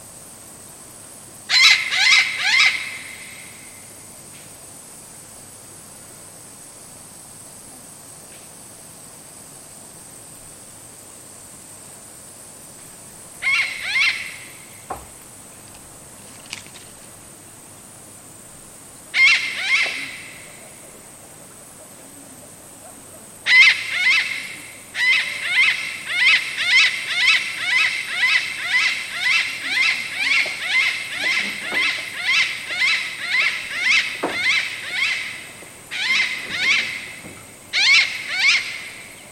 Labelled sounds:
Eclectus Parrot (Eclectus roratus)
- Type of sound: call
- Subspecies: vosmaeri
- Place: Weda, Central Halmahera, North Maluku, Indonesia
- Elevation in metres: 200
- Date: 2013-09-15 12:30